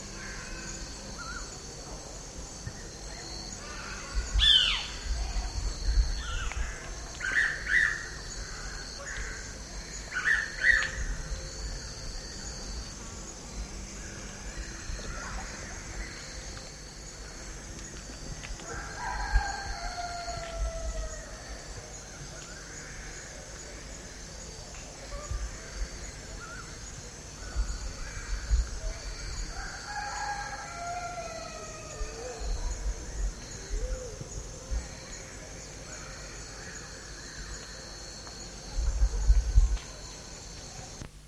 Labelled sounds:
Elegant Pitta (Pitta elegans)
- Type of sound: song